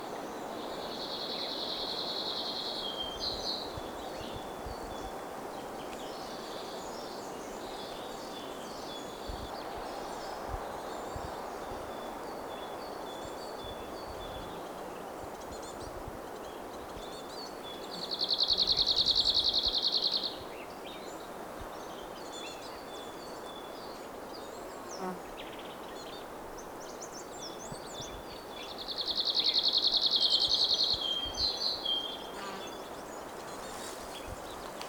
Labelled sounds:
Arctic Warbler (Phylloscopus borealis)
- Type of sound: song
- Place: Rechka Mishiha village at Baikal Ringing Station, Tankhoy, Irkutsk, Russian Federation
- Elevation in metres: 461
- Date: 2018-05-27 14:43